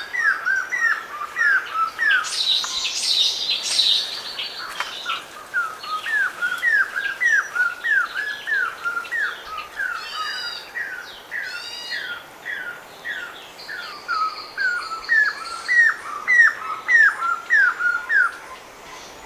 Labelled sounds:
Brown Mesite (Mesitornis unicolor)
- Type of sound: song